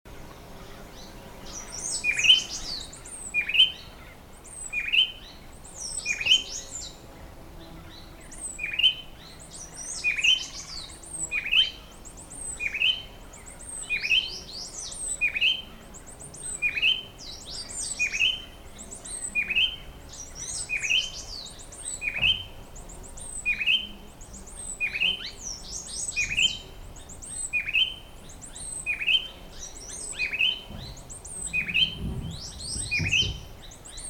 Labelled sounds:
Grey-breasted Wood Wren (Henicorhina leucophrys)
- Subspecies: leucophrys
- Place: PNN Cueva de los Guácharos, Colombia
- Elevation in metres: 1810
- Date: 2001-01-11